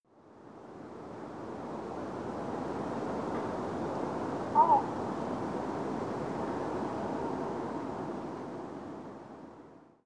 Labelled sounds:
Eurasian Bittern (Botaurus stellaris)
- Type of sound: flight call
- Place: Arnhem, Arnhem, Gelderland, Netherlands
- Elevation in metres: 10
- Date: 2018-04-16 23:24